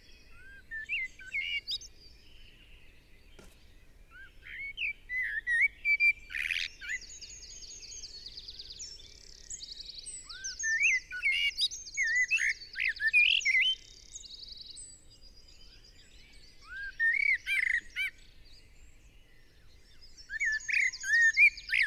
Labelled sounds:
Common Blackbird (Turdus merula)
- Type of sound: song